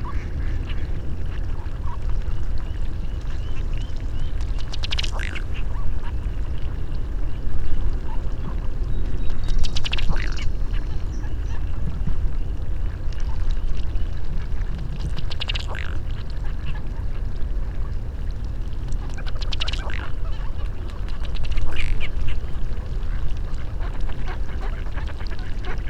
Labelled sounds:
Ruddy Duck (Oxyura jamaicensis)